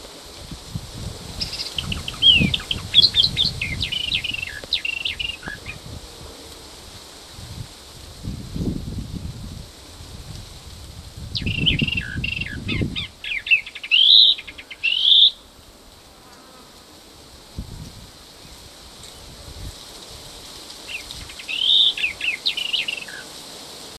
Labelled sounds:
Eastern Orphean Warbler (Curruca crassirostris)
- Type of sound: song